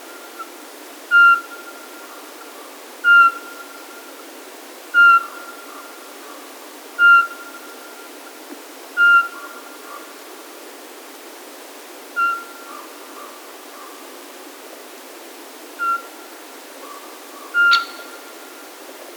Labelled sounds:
Eurasian Pygmy Owl (Glaucidium passerinum)
- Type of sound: song